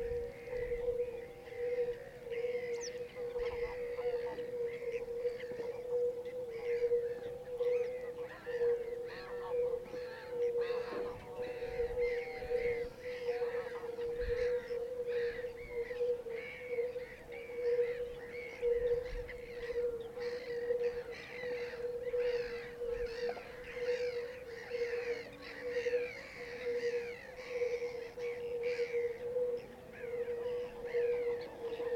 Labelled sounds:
Black-headed Gull (Chroicocephalus ridibundus)